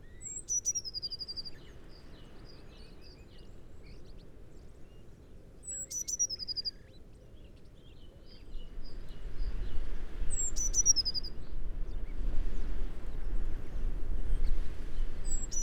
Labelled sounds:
Eurasian Blue Tit (Cyanistes caeruleus)
- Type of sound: call